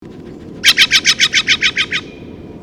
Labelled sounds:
Steller's Jay (Cyanocitta stelleri)
- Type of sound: call
- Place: Olympia, Thurston County, Washington, United States
- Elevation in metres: 40
- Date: 2014-05-11 12:00